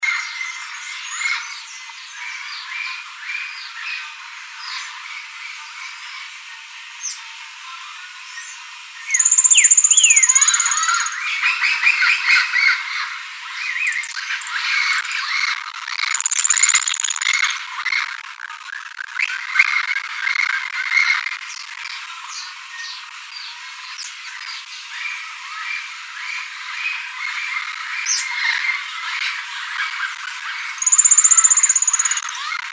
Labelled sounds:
Olivaceous Piculet (Picumnus olivaceus)
- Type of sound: song
- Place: Colombia Rio Claro, Doradal, Antioquia, Colombia
- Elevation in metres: 1500
- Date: 2009-07-04 09:00